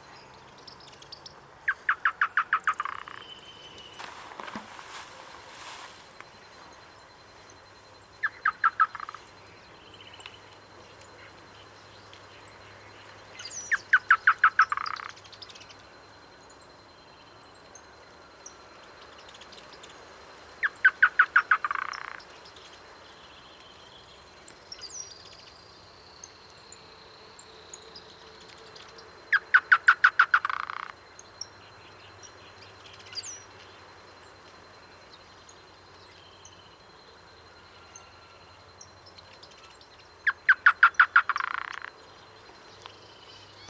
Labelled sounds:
Chotoy Spinetail (Schoeniophylax phryganophilus)
- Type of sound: song